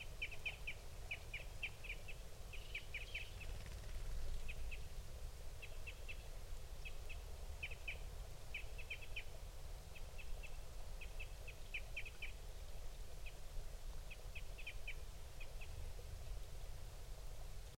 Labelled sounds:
Red Crossbill (Loxia curvirostra)